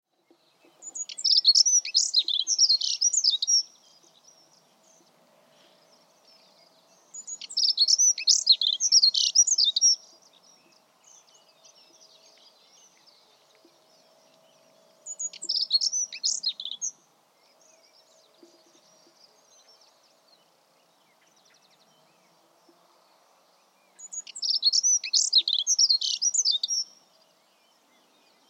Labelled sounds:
Dunnock (Prunella modularis)
- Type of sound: song
- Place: Alto das Rabadeiras, Forcarei, Galicia, Spain
- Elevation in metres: 700
- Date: 2022-05-01 11:30